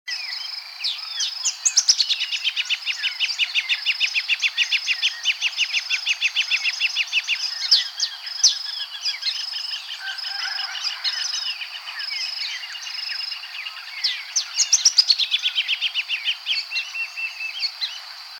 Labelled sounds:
Masked Yellowthroat (Geothlypis aequinoctialis)
- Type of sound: song
- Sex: male
- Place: Boa Nova, Wet Forest, state of Bahia, Brazil
- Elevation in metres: 700
- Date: 2004-09-16 00:00